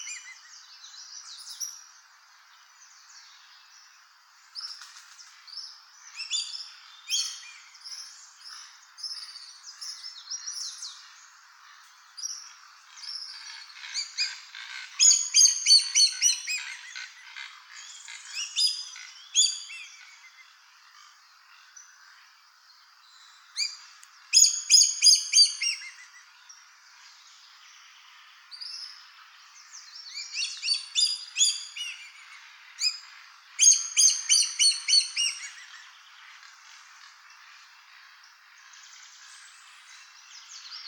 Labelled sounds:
Common Black Hawk (Buteogallus anthracinus)
- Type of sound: song